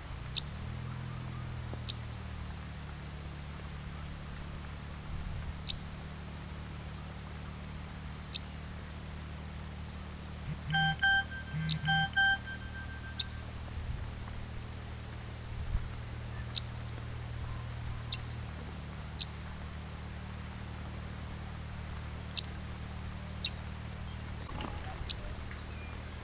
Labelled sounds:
Chestnut-eared Bunting (Emberiza fucata)
- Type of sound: call